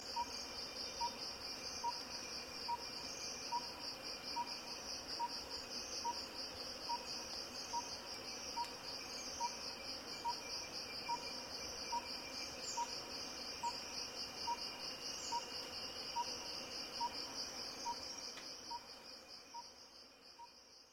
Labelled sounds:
Red-rumped Tinkerbird (Pogoniulus atroflavus)
- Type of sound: song
- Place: Parc National d'Azagny, Ivory Coast
- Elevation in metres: 10
- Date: 2017-04-30 09:00